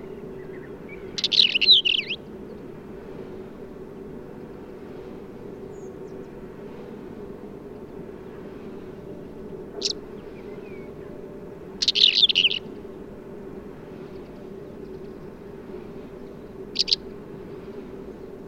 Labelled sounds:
Western Black-eared Wheatear (Oenanthe hispanica)
- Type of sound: song